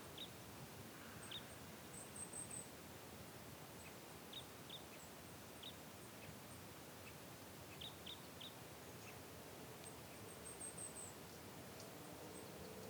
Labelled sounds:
Red Crossbill (Loxia curvirostra)